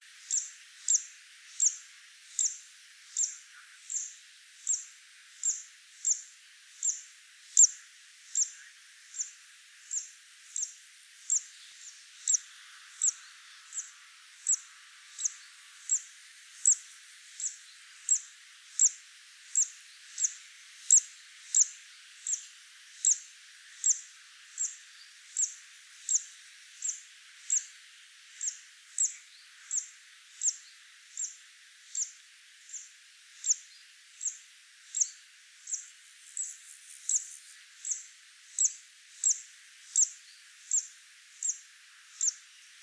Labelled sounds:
Zitting Cisticola (Cisticola juncidis)
- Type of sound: song
- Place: Groesbeek, Groesbeek, Gelderland, Netherlands
- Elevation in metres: 20
- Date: 2016-08-06 12:49